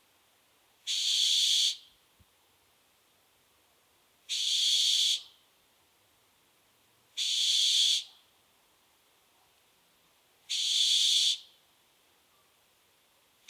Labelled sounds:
Australian Masked Owl (Tyto novaehollandiae)
- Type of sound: call